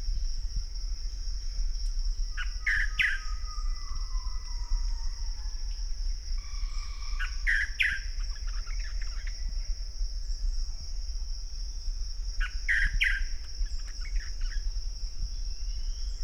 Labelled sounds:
White-bearded Greenbul (Criniger ndussumensis)